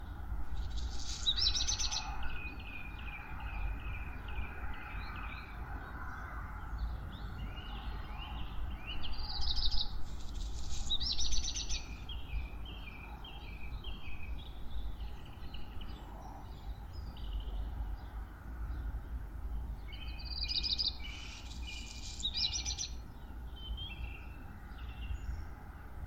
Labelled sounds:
Black Redstart (Phoenicurus ochruros)
- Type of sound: song
- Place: Region Hannover (near Uetze), Niedersachsen, Germany
- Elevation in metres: 60
- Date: 2021-04-09 07:35